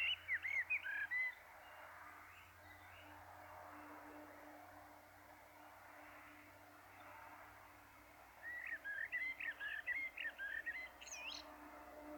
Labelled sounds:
Common Blackbird (Turdus merula)
- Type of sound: song